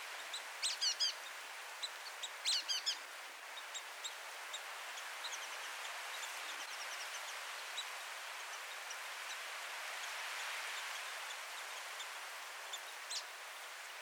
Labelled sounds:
Brown-headed Nuthatch (Sitta pusilla)
- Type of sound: call